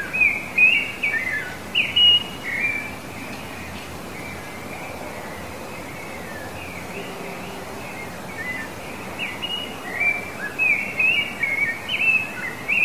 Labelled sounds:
Rufous-bellied Thrush (Turdus rufiventris)
- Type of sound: song